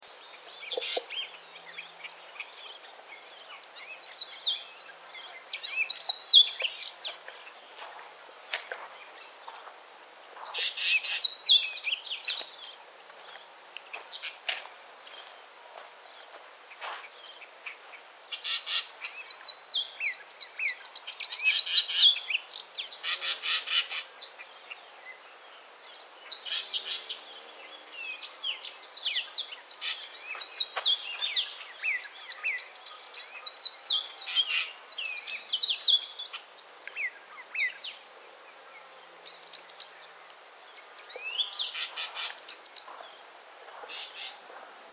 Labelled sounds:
Southern Black Tit (Melaniparus niger)
- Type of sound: call
- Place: Nylsvley Nature Reserve, South Africa
- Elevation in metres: 1100
- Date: 2019-01-09 08:00